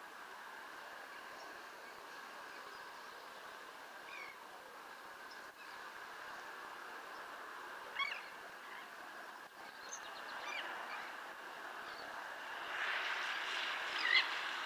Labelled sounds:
Royal Tern (Thalasseus maximus)
- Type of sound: call